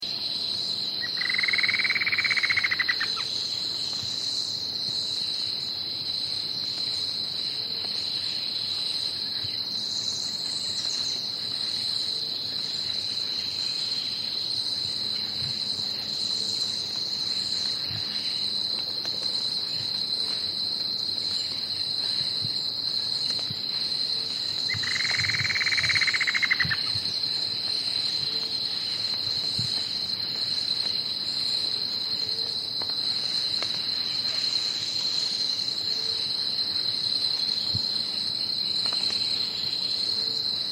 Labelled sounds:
Black-capped Antwren (Herpsilochmus atricapillus)
- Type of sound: song
- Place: Cañon Verde, Chuquisaca, Bolivia
- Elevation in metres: 1150
- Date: 1992-03-15